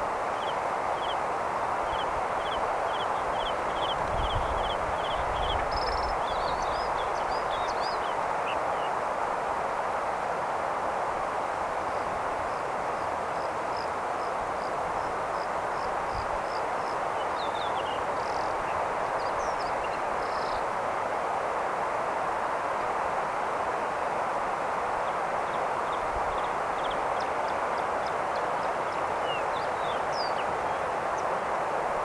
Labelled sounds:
Bluethroat (Luscinia svecica)
- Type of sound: song